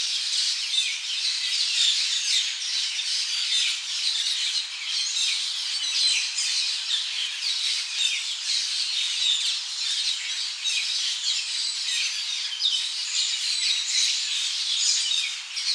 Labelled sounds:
Asian Glossy Starling (Aplonis panayensis)
- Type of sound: call